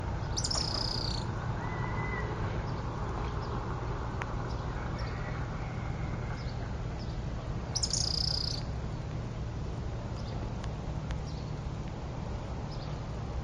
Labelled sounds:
Straneck's Tyrannulet (Serpophaga griseicapilla)
- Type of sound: song
- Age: adult
- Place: Neuland, Departamento de Boquerón, Paraguay
- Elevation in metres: 140
- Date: 2020-06-03 09:30